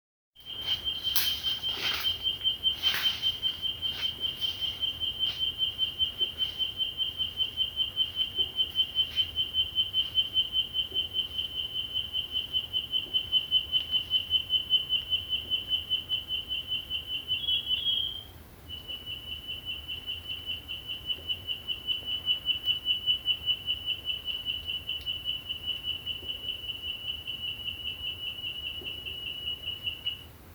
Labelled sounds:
Olive-green Camaroptera (Camaroptera chloronota)
- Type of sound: call
- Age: adult
- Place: Minziro, Missenyi, Kagera Region, Tanzania
- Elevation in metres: 1200
- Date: 2021-07-29 13:00
- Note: It was single bird sitting on the tangled vines